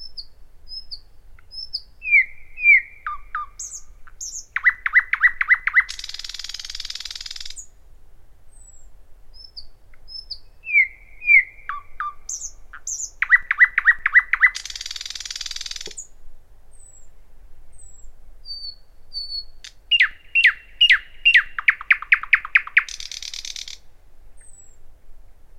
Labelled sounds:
Thrush Nightingale (Luscinia luscinia)
- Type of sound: song